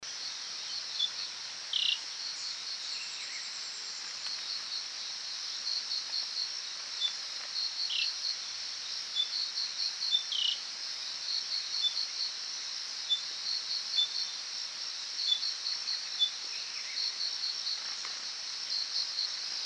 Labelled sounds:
Little Pied Flycatcher (Ficedula westermanni)
- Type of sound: call
- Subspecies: westermanni
- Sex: male
- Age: adult
- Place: New Bataan, Compostela Valley, Davao Region, Philippines
- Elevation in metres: 1200
- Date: 2020-02-15 08:27